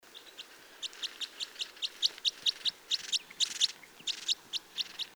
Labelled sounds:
Red Crossbill (Loxia curvirostra)
- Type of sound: flight call
- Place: El Bages (near Navàs), Barcelona, Catalunya, Spain
- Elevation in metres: 380
- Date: 2017-12-17 10:30